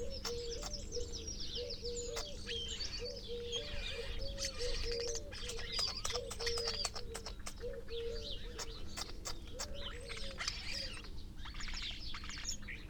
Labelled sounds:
Common Starling (Sturnus vulgaris)